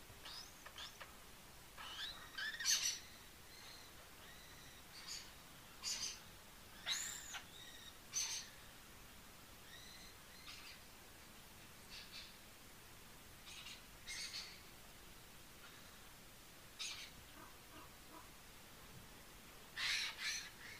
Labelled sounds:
Lesser Kestrel (Falco naumanni)